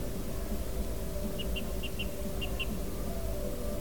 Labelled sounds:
Water Rail (Rallus aquaticus)
- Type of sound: nocturnal flight call
- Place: Home, Highland Council, Scotland, United Kingdom
- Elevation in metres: 70
- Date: 2020-05-31 00:30
- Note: Not a call i instantly recognise but sounds like a passerine. Recorded at night